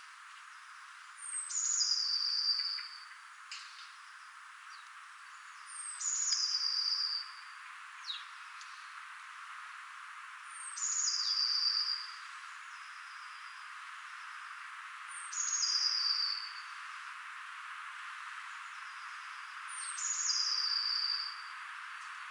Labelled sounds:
Eurasian Blue Tit (Cyanistes caeruleus)
- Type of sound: song